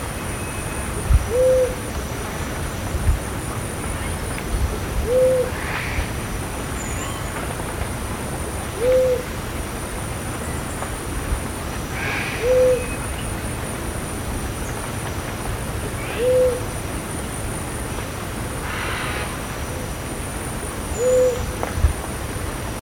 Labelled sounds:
White-headed Fruit Dove (Ptilinopus eugeniae)
- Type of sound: song